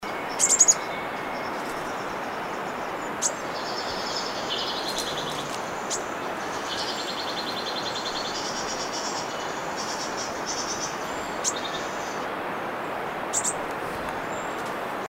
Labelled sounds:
Green-tailed Sunbird (Aethopyga nipalensis)
- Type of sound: call
- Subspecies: koelzi
- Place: Tingtibi, Zhemgang, Bhutan
- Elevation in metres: 550
- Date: 2012-11-13 11:00